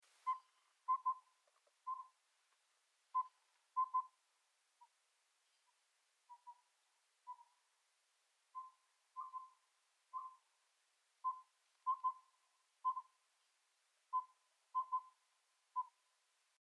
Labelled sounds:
Collared Owlet (Taenioptynx brodiei)
- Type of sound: song
- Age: adult
- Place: Tianmu Mountain, Hang Zhou Shi, Zhe Jiang Sheng, China
- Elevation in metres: 900
- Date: 2019-09-13 05:57